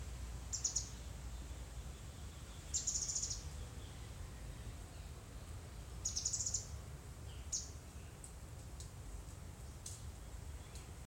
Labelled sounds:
Grey-headed Canary-flycatcher (Culicicapa ceylonensis)
- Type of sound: call
- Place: Udaipur, Udaipur, Rajasthan, India
- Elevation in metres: 600
- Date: 2018-02-11 16:30
- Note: Short bursts of call from an individual foraging on a low tree